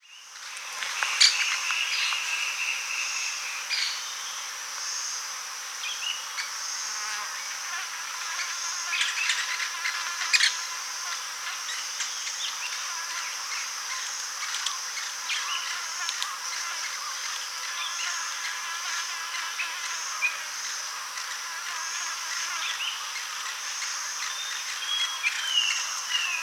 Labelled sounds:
Grey-capped Pygmy Woodpecker (Yungipicus canicapillus)
- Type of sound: call
- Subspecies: canicapillus
- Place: Doi Lang West Slope, Doi Pha Hom Pok National Park, Fang, Chiang Mai, Thailand
- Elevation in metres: 1700
- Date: 2023-04-11 17:32
- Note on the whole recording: At least three individuals present - one would follow the other by investigating the holes just punched by the previous bird